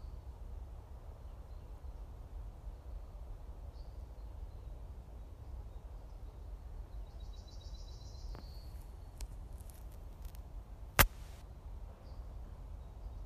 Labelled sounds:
Yellowhammer (Emberiza citrinella)